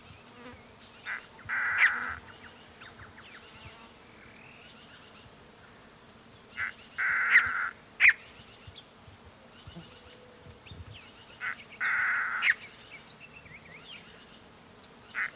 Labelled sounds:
Mato Grosso Antbird (Cercomacra melanaria)
- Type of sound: duet
- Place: Transpantaneira, Mato Grosso, Brazil
- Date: 2005-07-29 11:00
- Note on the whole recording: ID certainty 100%. (Archiv. tape 377 side B track 5 seq. A)